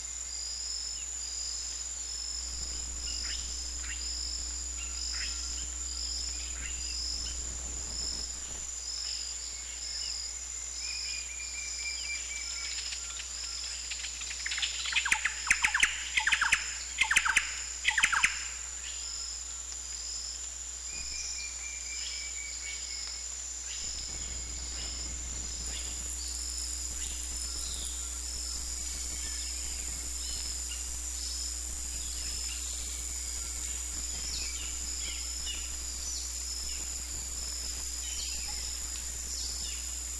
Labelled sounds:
Thrush-like Wren (Campylorhynchus turdinus)
- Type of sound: song